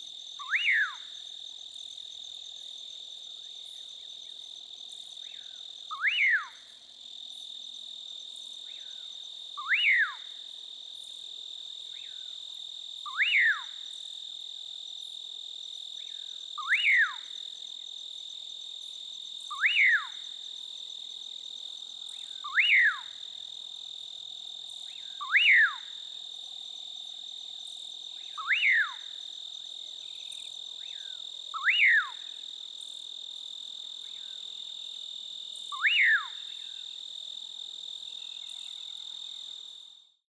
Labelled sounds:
Pauraque (Nyctidromus albicollis)
- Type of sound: song